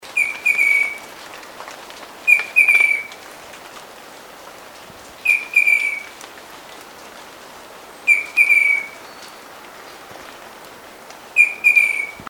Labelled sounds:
Equatorial Antpitta (Grallaria saturata)
- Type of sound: call
- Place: Laguna Llaviuco, El Cajas, Ecuador
- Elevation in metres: 3168
- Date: 2009-02-18